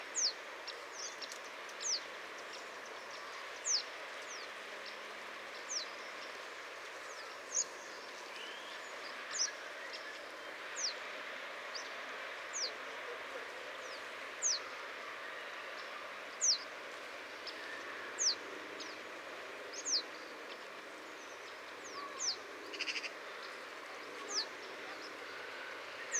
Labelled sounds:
Common Reed Bunting (Emberiza schoeniclus)
- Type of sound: call
- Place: Gif-sur-Yvette, Essonne, Île-de-France, France
- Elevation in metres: 70
- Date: 2020-12-15 17:30